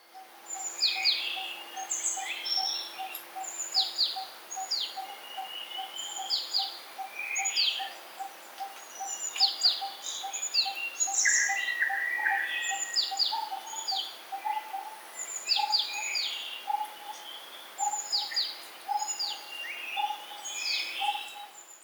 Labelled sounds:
Green-backed Tit (Parus monticolus)
- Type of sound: call
- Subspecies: yunnanensis
- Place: Phou Phamarn Rock View Point, Phou Hin Poun NPA, Khammouane, Laos
- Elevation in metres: 480
- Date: 2023-06-05 06:30